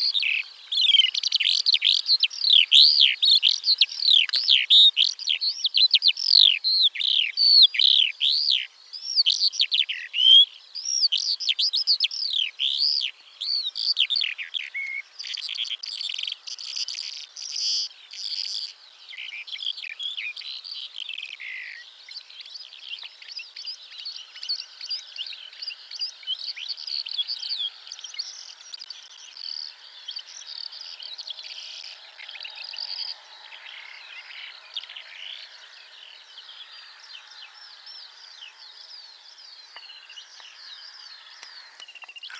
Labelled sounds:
Calandra Lark (Melanocorypha calandra)
- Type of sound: song